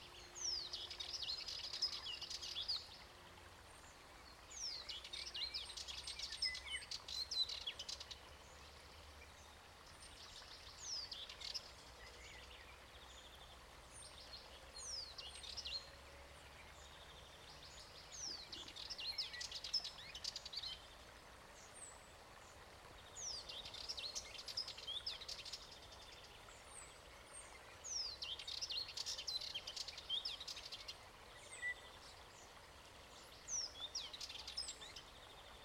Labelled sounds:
Sardinian Warbler (Curruca melanocephala)
- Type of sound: song
- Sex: male
- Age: adult
- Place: Montsià (near Godall), Tarragona, Catalonia, Spain
- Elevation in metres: 130
- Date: 2022-05-23 08:30